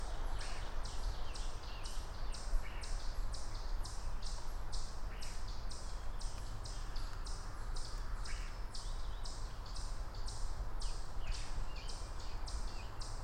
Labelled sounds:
Red-headed Woodpecker (Melanerpes erythrocephalus)
- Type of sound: call
- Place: Muscoot Farm, Katonah, New York, United States
- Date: 2018-06-04 16:30